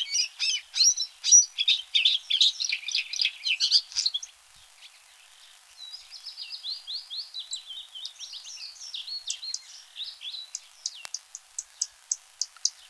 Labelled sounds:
Bluethroat (Luscinia svecica)
- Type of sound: song